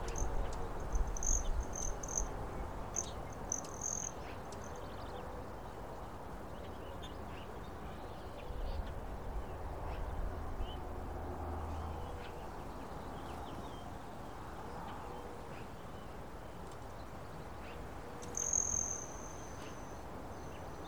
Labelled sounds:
Broad-tailed Hummingbird (Selasphorus platycercus)
- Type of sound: call, flight call
- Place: Lyons, Boulder County, Colorado, United States
- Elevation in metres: 1700
- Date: 2016-05-11 11:12
- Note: Single male flew into hummingbird feeder the first 4 seconds. He was feeding from seconds 4-18 and then flew off 18-20